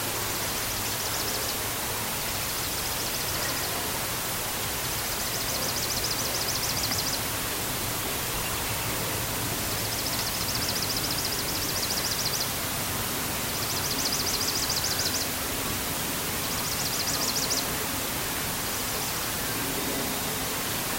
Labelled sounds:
Chipping Sparrow (Spizella passerina)
- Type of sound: song
- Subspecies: passerina
- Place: Relative's yard, Briarcliff Manor, New York, United States
- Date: 2015-05-03 19:30
- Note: Habitat: suburban backyard. Ordinarily I'd assume this was a Chipping Sparrow, but there seems to be a problem. Every other Chipping Sparrow I've heard, whether in person or in recordings, has has repeated a monosyllabic note as its trill. When I slowed this one down, it seemed to be alternating between two syllables. This yard is fine for Chipping Sparrow, but I don't think this is where you'd find a singing Swamp Sparrow, which is what this reminds me of. Any ideas? Or if this is a Chipping Sparrow on why this might be singing the way it is?